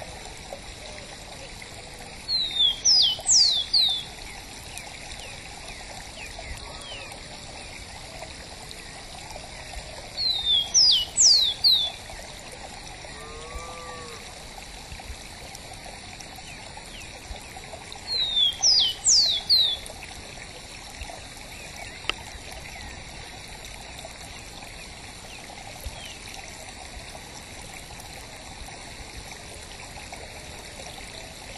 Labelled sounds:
Rufous-collared Sparrow (Zonotrichia capensis)
- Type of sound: song